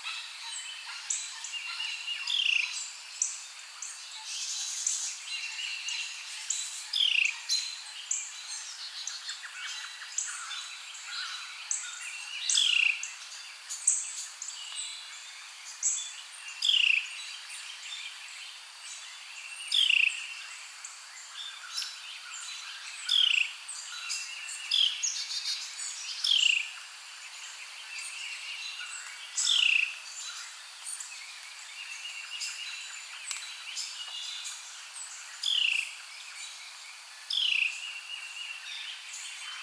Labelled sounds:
Carolina Wren (Thryothorus ludovicianus)
- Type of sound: song